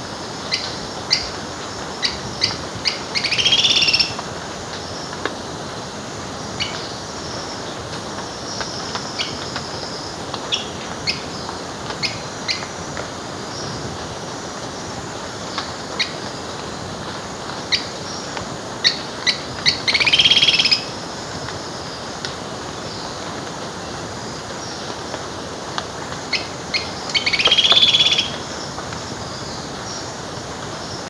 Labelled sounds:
White-eyed Tody-Tyrant (Hemitriccus zosterops)
- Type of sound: call